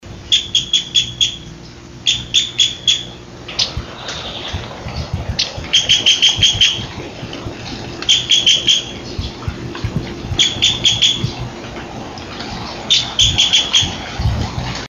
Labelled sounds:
Scale-crested Pygmy Tyrant (Lophotriccus pileatus)
- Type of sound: song
- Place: Pozo del Pato, Peru
- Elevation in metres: 700
- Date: 2007-12-13 12:00